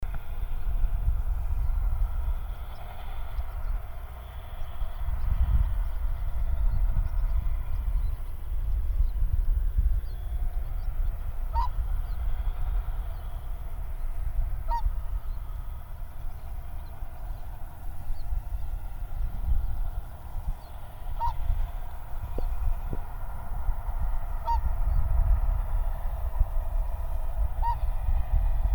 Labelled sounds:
Whooper Swan (Cygnus cygnus)
- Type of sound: alarm call
- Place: Gmina Dobre Miasto, olsztyński, warmińsko-mazurskie, Poland
- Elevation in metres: 90
- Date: 2019-08-17 10:00